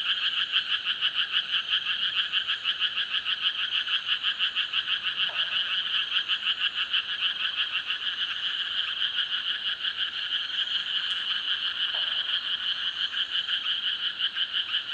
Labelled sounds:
Broad-palmed Frog (Litoria latopalmata)
- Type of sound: advertisement call